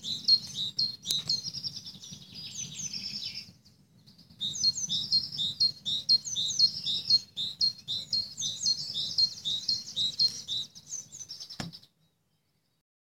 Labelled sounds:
Great Tit (Parus major)
- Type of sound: song